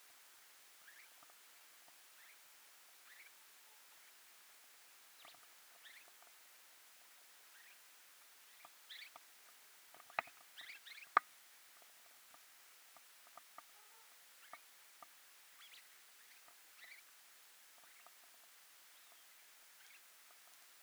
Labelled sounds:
African Crimson-winged Finch (Rhodopechys alienus)
- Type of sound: flight call